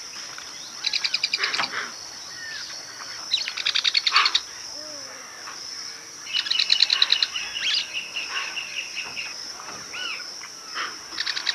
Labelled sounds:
Yellow-chinned Spinetail (Certhiaxis cinnamomeus)